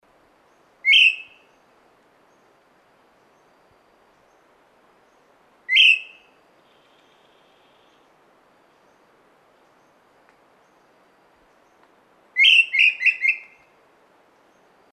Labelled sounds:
Brown Tinamou (Crypturellus obsoletus)
- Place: Manu Road, Peru
- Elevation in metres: 2000
- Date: 2008-08-02 13:00